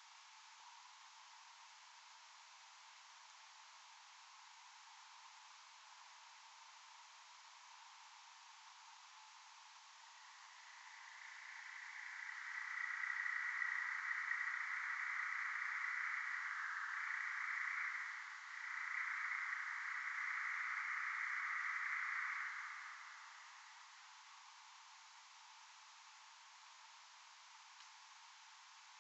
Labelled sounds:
European Nightjar (Caprimulgus europaeus)
- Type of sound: song